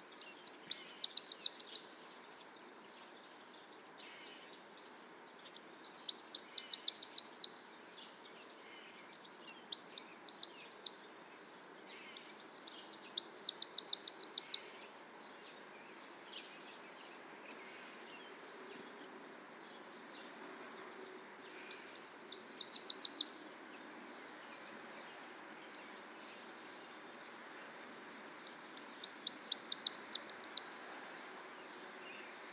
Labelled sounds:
Tennessee Warbler (Leiothlypis peregrina)
- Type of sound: song